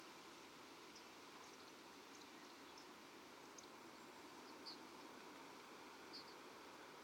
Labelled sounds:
Yellowhammer (Emberiza citrinella)
- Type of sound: flight call
- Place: Carneville, Manche, Normandie, France
- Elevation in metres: 80
- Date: 2020-11-07 09:30